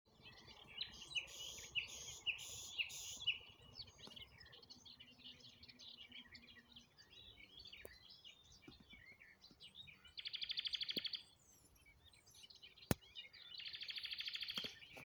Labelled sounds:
Common Nightingale (Luscinia megarhynchos)
- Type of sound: song
- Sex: male
- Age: adult
- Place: Arrondissement de Chartres (near Saint-Prest), Eure-et-Loir, Centre-Val de Loire, France
- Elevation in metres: 150
- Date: 2021-04-06 15:37